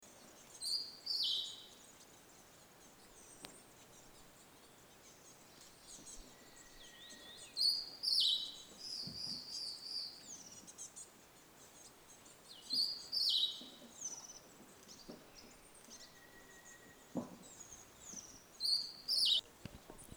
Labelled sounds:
Steere's Liocichla (Liocichla steerii)
- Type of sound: song
- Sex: female, male
- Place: 塔塔加, Nantou County, Taiwan Province, Taiwan
- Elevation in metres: 2600
- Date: 2013-06-06 15:50